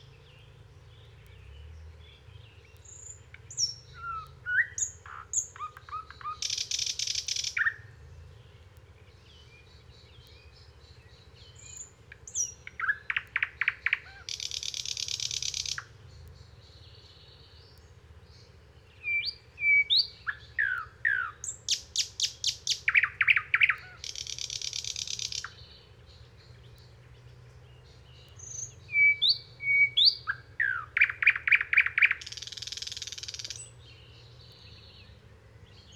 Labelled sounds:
Thrush Nightingale (Luscinia luscinia)
- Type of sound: song